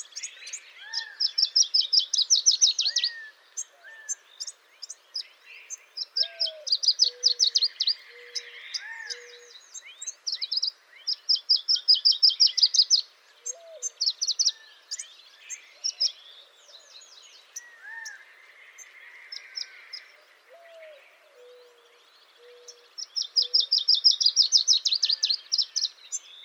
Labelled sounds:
Lucy's Warbler (Leiothlypis luciae)